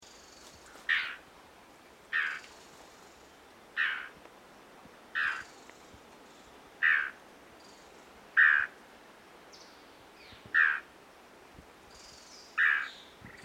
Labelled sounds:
Blackish Antbird (Cercomacroides nigrescens)
- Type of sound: call, song
- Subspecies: ochrogyna
- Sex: male
- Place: Parauapebas, State of Pará, Brazil
- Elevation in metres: 200
- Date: 2019-09-27 07:30